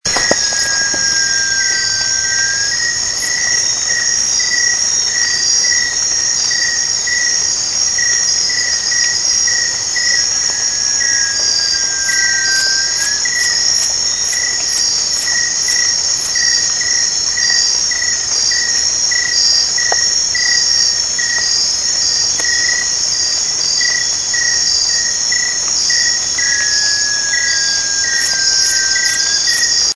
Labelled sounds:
White-winged Potoo (Nyctibius leucopterus)
- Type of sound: song
- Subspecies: leucopterus
- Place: RPPN Estação Veracel, Porto Seguro, Bahia, Brazil
- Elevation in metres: 80
- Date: 2010-11-24 18:30